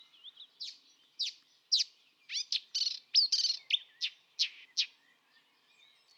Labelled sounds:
Marsh Warbler (Acrocephalus palustris)
- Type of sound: song
- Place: Arrondissement de Thonon-les-Bains (near Saint-Paul-en-Chablais), Haute-Savoie, Auvergne-Rhône-Alpes, France
- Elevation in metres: 850
- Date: 2022-06-04 06:30